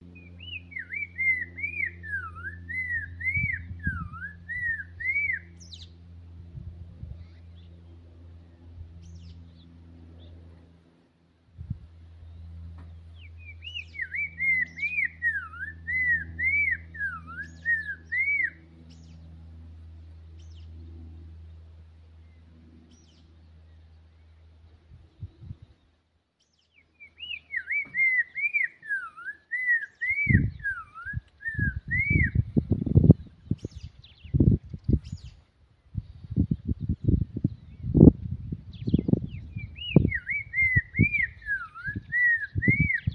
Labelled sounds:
Black-crowned Tchagra (Tchagra senegalus)
- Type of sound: song
- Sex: male
- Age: adult
- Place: Endoro cave trail, Karatu, NCA, Tanzania
- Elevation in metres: 1600
- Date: 2023-01-31 9:22